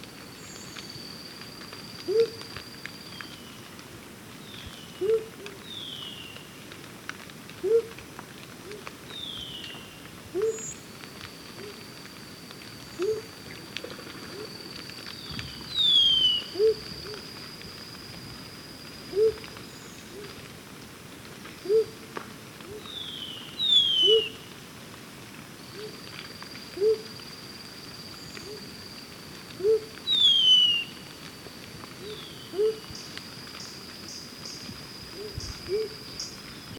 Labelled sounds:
Whooping Motmot (Momotus subrufescens)
- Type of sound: duet